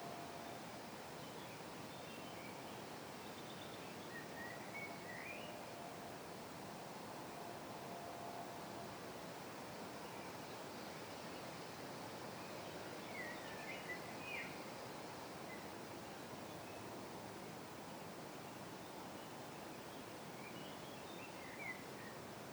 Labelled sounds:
Common Blackbird (Turdus merula)
- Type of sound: song